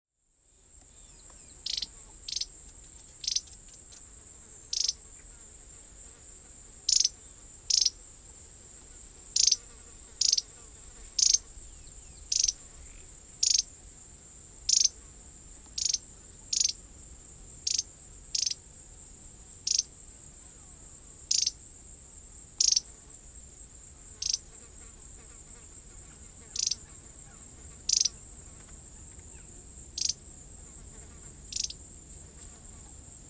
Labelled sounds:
Long-billed Crombec (Sylvietta rufescens)
- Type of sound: call
- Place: Manyeleti Game Reserve, South Africa
- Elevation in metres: 360
- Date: 2023-08-31 17:00